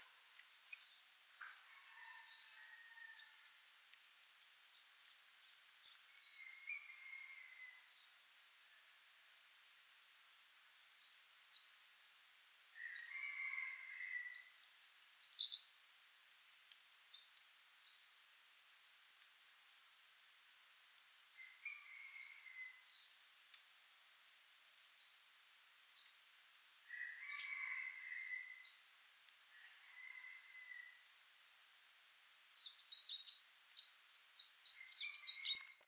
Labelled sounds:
Two-barred Warbler (Phylloscopus plumbeitarsus)